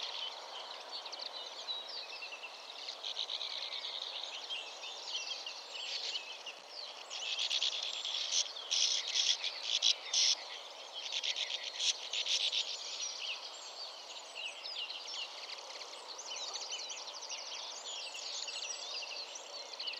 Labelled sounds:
Sand Martin (Riparia riparia)